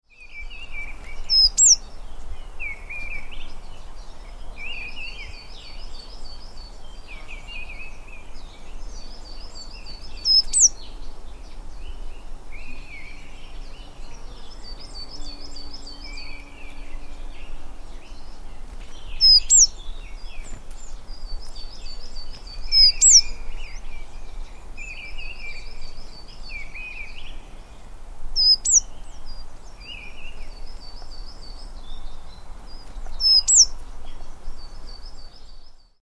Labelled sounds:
Coal Tit (Periparus ater)
- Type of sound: song
- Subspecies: vieirae
- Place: Fraga de Quiroga, Catasós, Lalín, Galicia, Spain
- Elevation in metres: 650
- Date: 2021-03-27 16:30